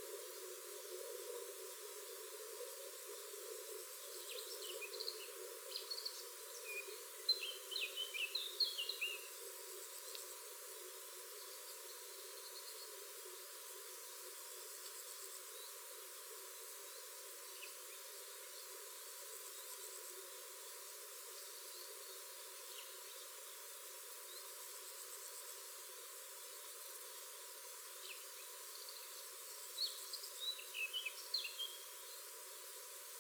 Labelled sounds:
Common Chiffchaff (Phylloscopus collybita)
- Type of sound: song